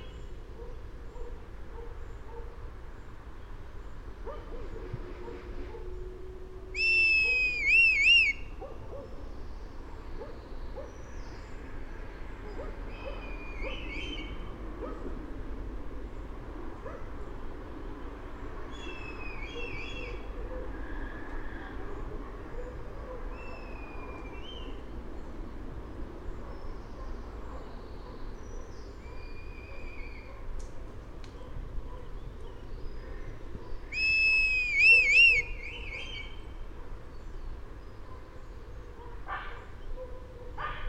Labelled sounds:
Red Kite (Milvus milvus)
- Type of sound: call